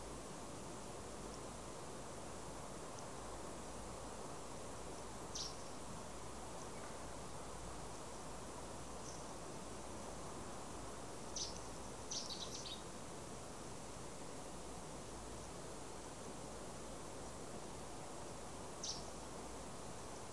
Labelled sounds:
Cetti's Warbler (Cettia cetti)
- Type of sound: song